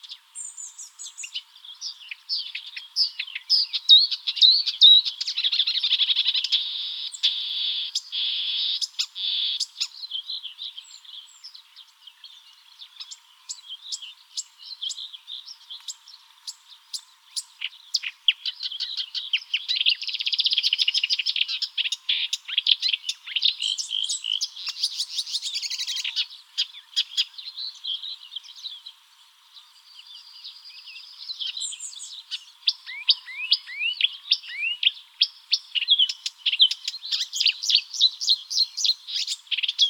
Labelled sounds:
Marsh Warbler (Acrocephalus palustris)
- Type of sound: song